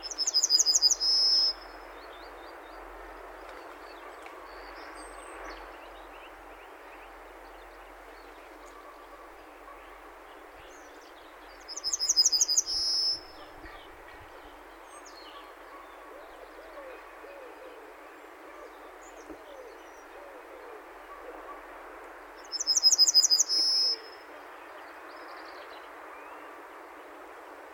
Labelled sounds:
Yellowhammer (Emberiza citrinella)
- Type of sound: song